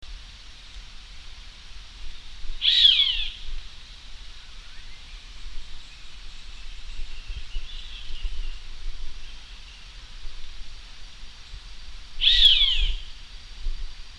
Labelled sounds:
Roadside Hawk (Rupornis magnirostris)
- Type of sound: call
- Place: Foz Rio Monte Alegre, Chapecó, Santa Catarina, Brazil
- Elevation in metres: 500
- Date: 2010-04-16 11:00